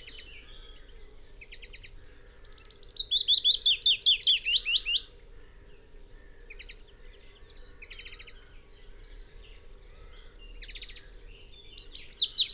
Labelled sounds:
Willow Warbler (Phylloscopus trochilus)
- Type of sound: song